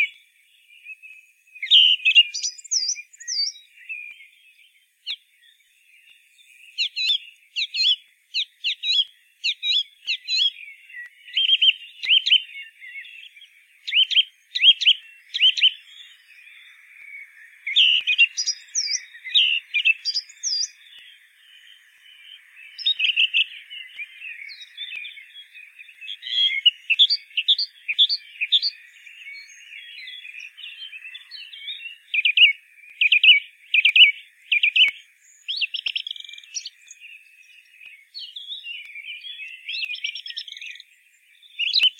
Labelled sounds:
Song Thrush (Turdus philomelos)
- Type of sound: song